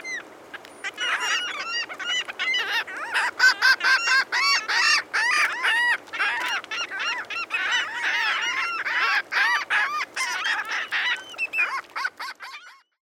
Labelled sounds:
Laughing Gull (Leucophaeus atricilla)
- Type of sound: call